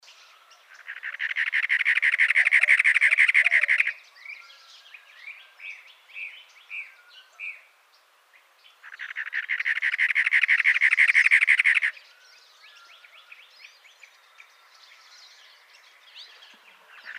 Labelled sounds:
Cactus Wren (Campylorhynchus brunneicapillus)
- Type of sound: song
- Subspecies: couesi
- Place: Portal, Arizona, United States
- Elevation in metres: 1400
- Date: 2015-04-23 08:01
- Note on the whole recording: Individual No 1 recorded today; counter-singing to the bird recorded next (No 2); singing from the top of a medium-height cypress tree